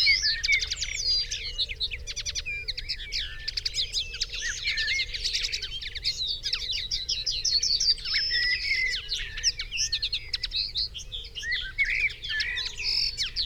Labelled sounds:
Yellowhammer (Emberiza citrinella)
- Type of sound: song